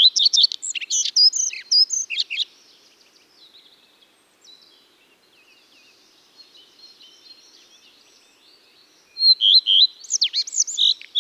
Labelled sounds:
Common Redstart (Phoenicurus phoenicurus)
- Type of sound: song